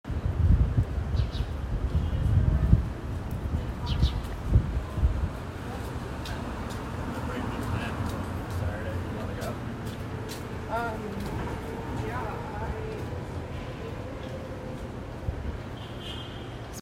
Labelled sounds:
House Sparrow (Passer domesticus)
- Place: New York, New York County, New York, United States
- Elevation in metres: 10
- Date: 2021-10-07 13:00